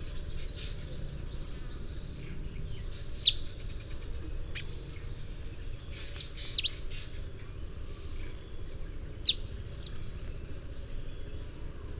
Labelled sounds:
Rufescent Prinia (Prinia rufescens)
- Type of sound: call